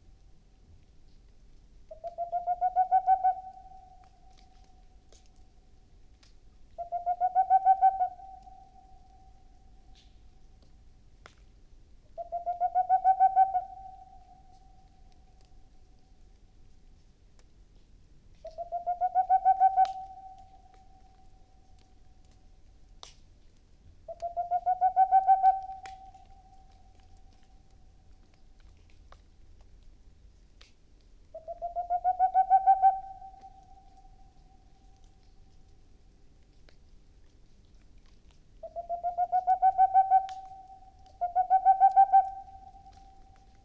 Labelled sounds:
Boreal Owl (Aegolius funereus)
- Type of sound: song